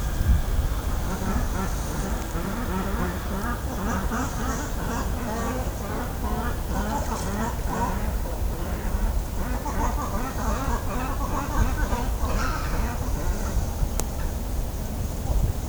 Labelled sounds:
Great Cormorant (Phalacrocorax carbo)
- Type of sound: song
- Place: Arrondissement Sint-Niklaas (near Temse), Oost-Vlaanderen, Vlaams Gewest, Belgium
- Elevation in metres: 30
- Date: 2022-12-18 13:49